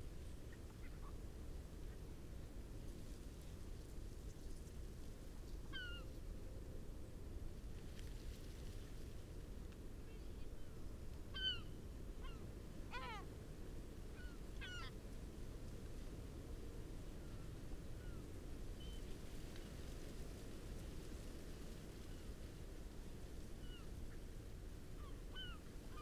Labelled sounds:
European Herring Gull (Larus argentatus)
- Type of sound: call, flight call
- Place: Ryedale District (near Helperthorpe), North Yorkshire, England, United Kingdom
- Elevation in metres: 80
- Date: 2020-08-23 07:57
- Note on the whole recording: Herring gull call ... dpa 4060s in parabolic to MixPre3 ... not edited ... background noise